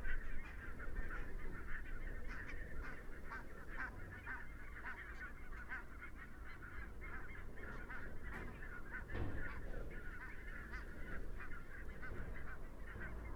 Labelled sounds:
Barnacle Goose (Branta leucopsis)